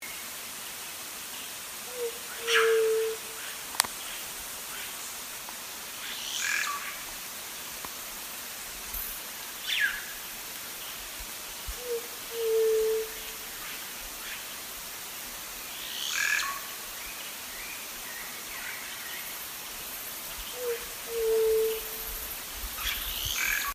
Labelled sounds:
White-tipped Dove (Leptotila verreauxi)
- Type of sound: song
- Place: Parque Provincial Cruce Caballero, San Pedro, Misiones, Argentina
- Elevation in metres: 650
- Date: 2016-12-12 17:30
- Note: About 30ft above me in a tree near a grassy park adjacent to Araucaria forest. Amplified and 96hz high pass filter with Audacity